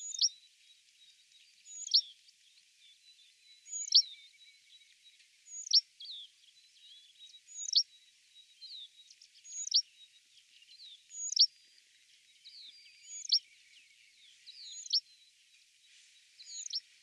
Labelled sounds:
Yellow-breasted Pipit (Anthus chloris)
- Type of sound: display flight